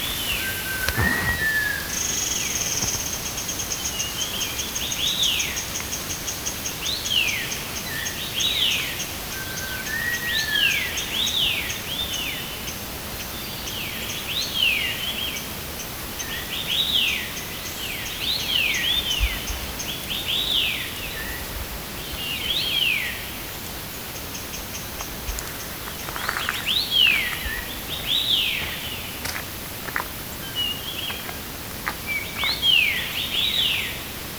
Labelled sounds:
Rusty Laughingthrush (Pterorhinus poecilorhynchus)
- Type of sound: call, song
- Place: Taiwan, Kaohsiung City
- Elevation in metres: 1700
- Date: 2020-03-21 13:24
- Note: 在背景稍遠的地方,有個連續四聲"戶戶忽~戶" 總共唱了兩次,在兩次的中間有夾雜一個高音"喞兒~",後面有連續發出這個音。